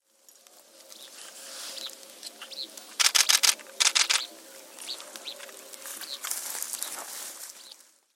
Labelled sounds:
Oriental Skylark (Alauda gulgula)
- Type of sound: flight call
- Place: Yotvata, Southern circular field, Israel
- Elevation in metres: 70
- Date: 2016-03-01 06:24